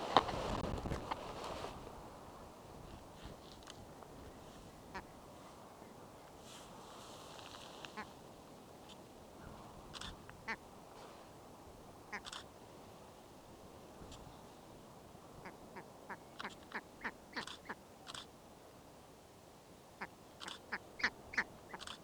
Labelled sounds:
Great Skua (Stercorarius skua)